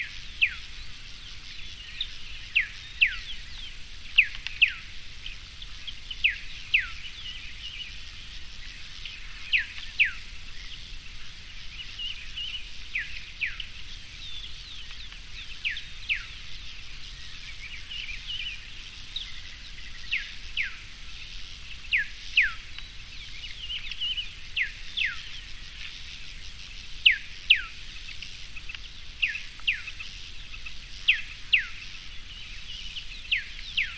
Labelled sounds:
Long-billed Wren (Cantorchilus longirostris)
- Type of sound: song
- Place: Canudos, Bahia, Brazil
- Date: 2004-01-25 16:15
- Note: ID certainty 90%. (Archiv. tape 301 side B track 4 seq. A)